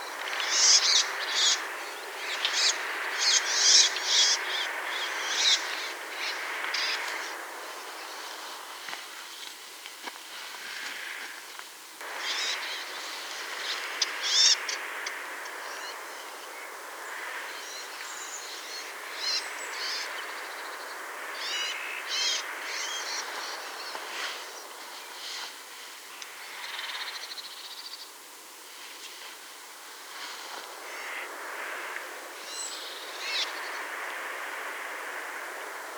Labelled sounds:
Eurasian Blackcap (Sylvia atricapilla)